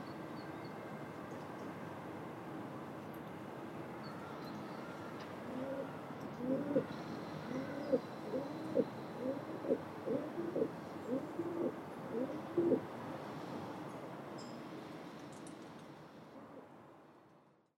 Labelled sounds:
Rock Dove (Columba livia)